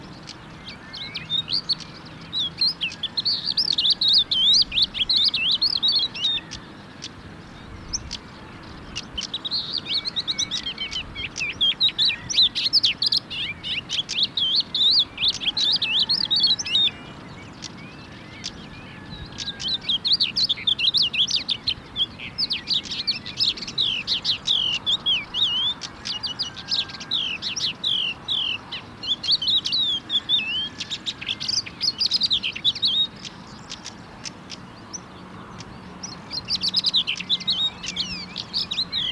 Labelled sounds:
Thekla's Lark (Galerida theklae)
- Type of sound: song
- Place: Migjorn (near Felanitx), Islas Baleares, Islas Baleares, Spain
- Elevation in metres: 10
- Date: 2018-04-09 07:00